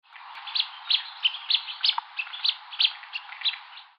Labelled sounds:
Blue-winged Teal (Spatula discors)
- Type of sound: call
- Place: Cranberry Marsh, Valemount, British Columbia, Canada
- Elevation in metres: 800
- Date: 2014-06-06 17:00